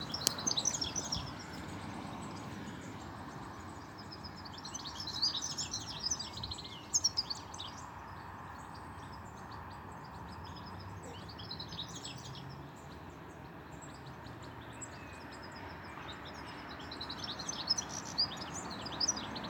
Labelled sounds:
European Goldfinch (Carduelis carduelis)
- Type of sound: song
- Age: adult
- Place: Williamstown, City of Hobsons Bay, Victoria, Australia
- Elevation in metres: 0
- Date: 2022-12-27 11:21